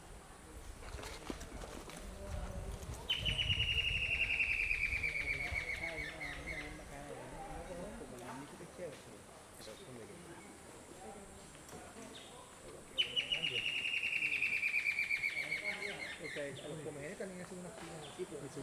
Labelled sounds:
Straight-billed Woodcreeper (Dendroplex picus)
- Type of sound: song
- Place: Colosó, Sucre, Colombia
- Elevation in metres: 160
- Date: 2017-02-16 11:15
- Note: Gallery forest habitat